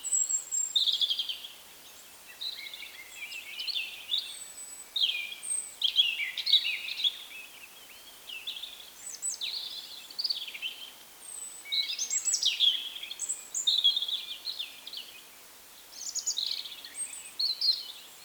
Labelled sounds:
European Robin (Erithacus rubecula)
- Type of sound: song